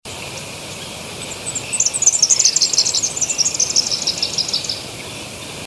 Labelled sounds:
Superb Fairywren (Malurus cyaneus)
- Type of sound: song
- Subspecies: cyanochlamys
- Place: Centennial Park, Sydney, New South Wales, Australia
- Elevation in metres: 50
- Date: 2007-07-27